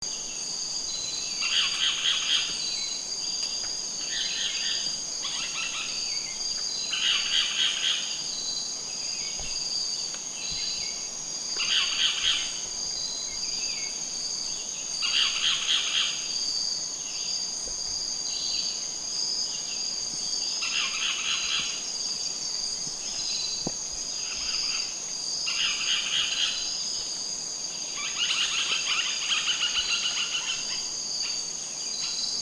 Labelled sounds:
Pernambuco Foliage-gleaner (Automolus lammi)
- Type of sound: song
- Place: Itanagra, Bahia, Brazil
- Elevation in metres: 50
- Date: 2014-03-25 06:00
- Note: FCF0770 - Fonoteca Casa da Floresta